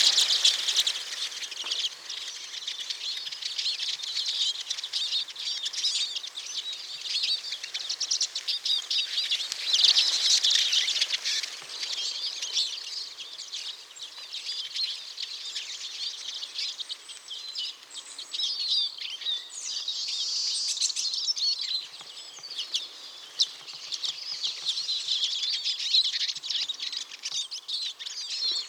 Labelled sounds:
Lesser Redpoll (Acanthis cabaret)
- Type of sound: call, flight call, huge flock taking off
- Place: Arbonne-la-Forêt, Seine-et-Marne, Île-de-France, France
- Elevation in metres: 80
- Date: 2021-01-31 08:00